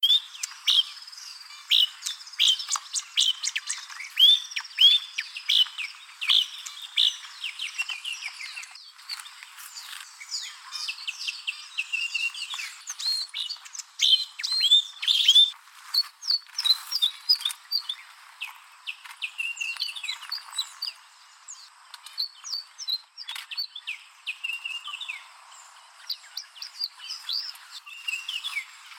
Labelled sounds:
Red-faced Cisticola (Cisticola erythrops)
- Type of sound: song
- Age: adult
- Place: Mutare, Manicaland Province, Zimbabwe
- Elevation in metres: 1100
- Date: 2019-12-16 09:00
- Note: Bird heard calling from rank grassland near a valley in mid summer